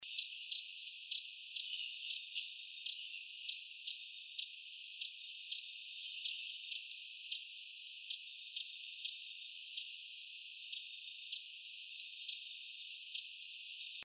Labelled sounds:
Glittering-bellied Emerald (Chlorostilbon lucidus)
- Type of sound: call
- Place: Congonhas, Minas Gerais State, Brazil
- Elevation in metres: 1
- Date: 2010-03-19 07:08
- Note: Adult male perched